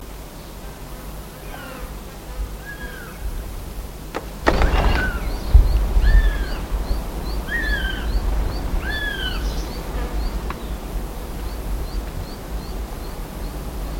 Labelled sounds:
Sichuan Jay (Perisoreus internigrans)
- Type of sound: call
- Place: Jiuzhaigou, above Long Lake, China
- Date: 1999-05-27
- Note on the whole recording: Previously published on AVoCet as AV5403. Certainty: 100%. ID determined by: not specifically indicated; recordist normally sees birds recorded and indicates if any question; matches XC 23365. GPS: xeno-canto. Habitat: in tall spruce forest